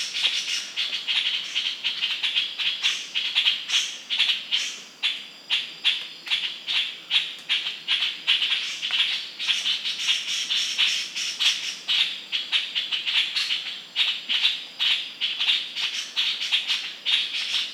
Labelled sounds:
Puff-throated Bulbul (Alophoixus pallidus)
- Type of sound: call